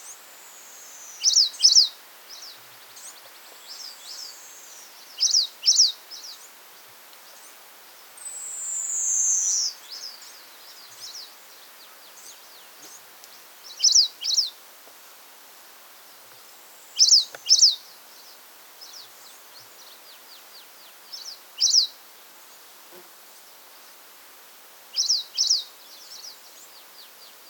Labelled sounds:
Hume's Leaf Warbler (Phylloscopus humei)
- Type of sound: call